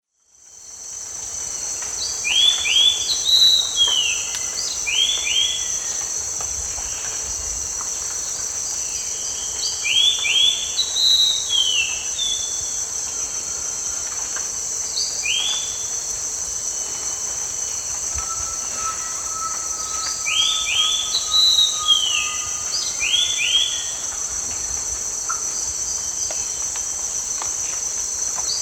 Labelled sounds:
Epaulet Oriole (Icterus cayanensis)
- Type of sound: song
- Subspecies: chrysocephalus
- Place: Orellana: 'Tiputini Biodiversity Station', Ecuador
- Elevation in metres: 235